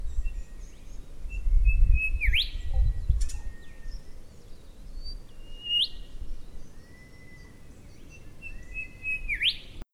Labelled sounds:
Australian Golden Whistler (Pachycephala pectoralis)
- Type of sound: call
- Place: Ansons Bay, Tasmania, Australia
- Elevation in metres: 30
- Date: 2016-11-30 08:00
- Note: Making two different calls